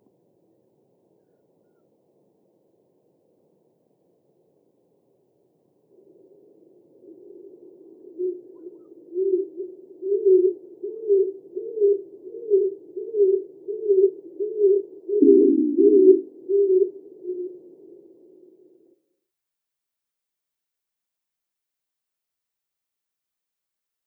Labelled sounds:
Stock Dove (Columba oenas)
- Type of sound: song